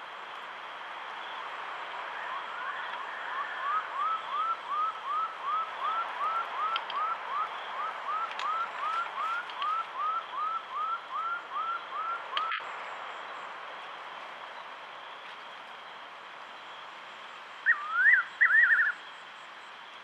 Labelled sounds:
Fiery-necked Nightjar (Caprimulgus pectoralis)
- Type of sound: song